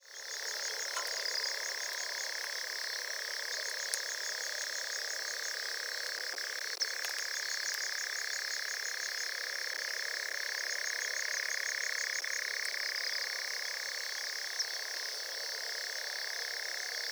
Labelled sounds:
Long-tailed Nightjar (Caprimulgus climacurus)
- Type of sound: song
- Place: Murchison National Park, Northern Region, Uganda
- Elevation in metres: 650
- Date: 2018-03-07 02:00
- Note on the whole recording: The Nightjar was singing through the night behind the Heritage Safari Lodge